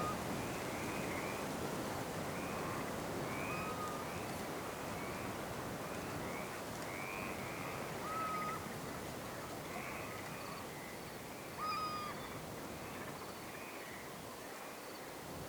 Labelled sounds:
Little Owl (Athene noctua)
- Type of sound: song